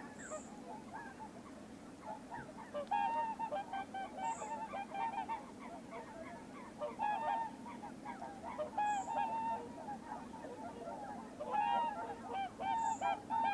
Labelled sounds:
Whooper Swan (Cygnus cygnus)